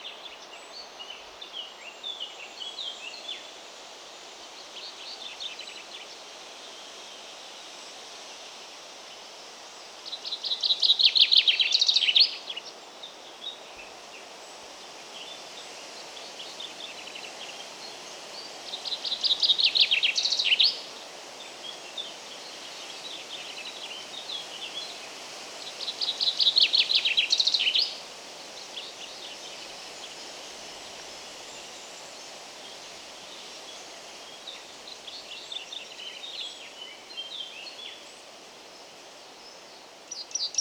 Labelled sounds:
Common Chaffinch (Fringilla coelebs)
- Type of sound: song